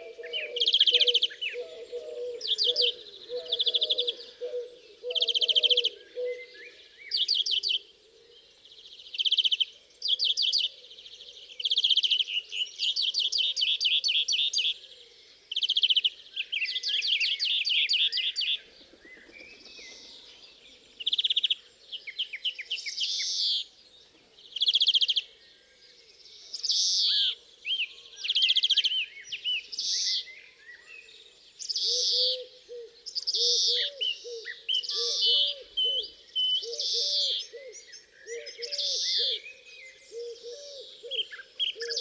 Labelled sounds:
European Greenfinch (Chloris chloris)